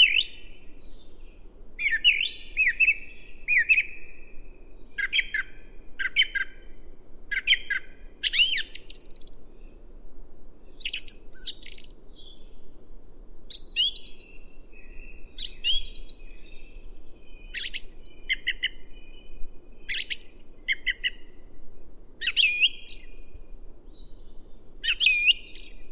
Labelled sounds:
Song Thrush (Turdus philomelos)
- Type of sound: song